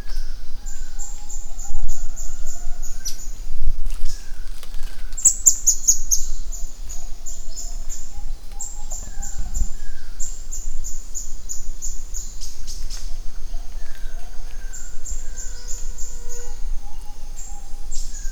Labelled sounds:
Checker-throated Stipplethroat (Epinecrophylla fulviventris)
- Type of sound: song